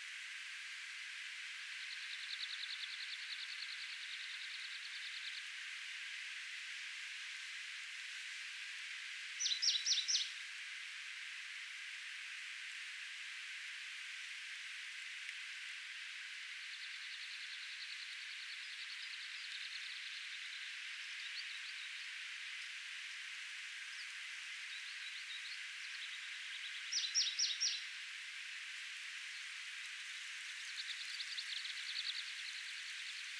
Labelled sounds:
Dusky Warbler (Phylloscopus fuscatus)
- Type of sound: song